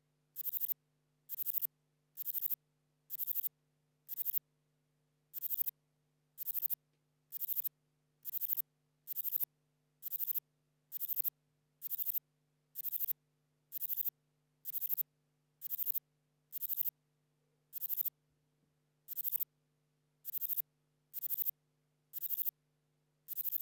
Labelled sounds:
Platycleis intermedia
- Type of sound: calling song